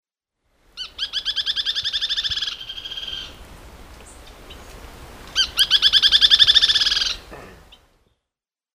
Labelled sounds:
Cinereous-breasted Spinetail (Synallaxis hypospodia)
- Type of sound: Song
- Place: Mata de São João, Bahia., Brazil
- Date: 2010-05-15 10:24